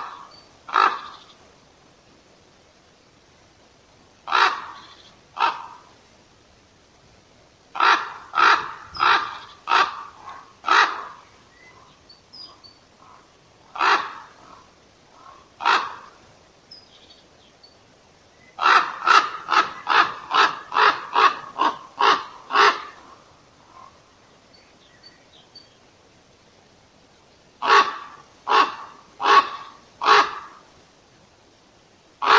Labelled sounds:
Northern Raven (Corvus corax)
- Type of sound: call